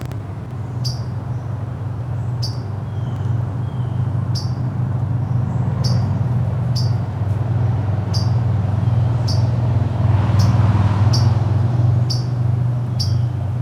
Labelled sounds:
Northern Waterthrush (Parkesia noveboracensis)
- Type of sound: call
- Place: 10 (near Shreveport), Bossier Parish, Louisiana, United States
- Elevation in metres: 50
- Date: 2015-04-25 09:40